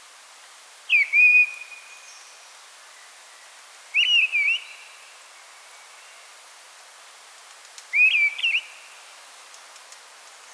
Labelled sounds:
Mistle Thrush (Turdus viscivorus)
- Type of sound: song